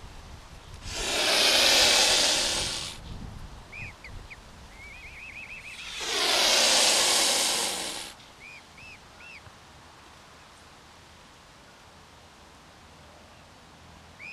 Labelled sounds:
Mute Swan (Cygnus olor)